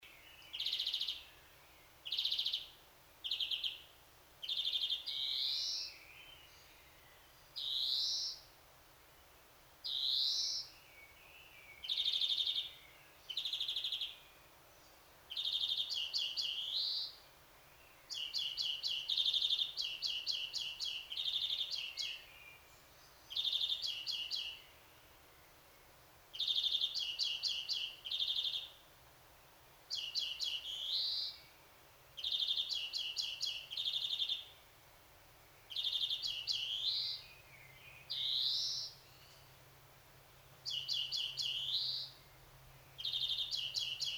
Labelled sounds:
European Greenfinch (Chloris chloris)
- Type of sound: song
- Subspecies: aurantiiventris
- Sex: male
- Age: adult
- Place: Córdoba, Córdoba, Andalucía, Spain
- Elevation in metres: 130
- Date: 2018-03-26
- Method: in the hand
- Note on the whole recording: Cantando en la antena de mi edificio. La razón de que tantas especies de aves frecuenten mi patio es que cerca hay un gran palacio con una zona ajardinada